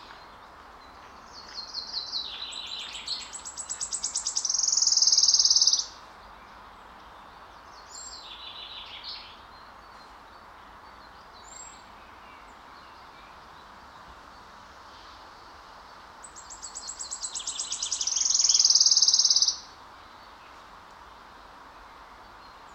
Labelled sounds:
Wood Warbler (Phylloscopus sibilatrix)
- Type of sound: song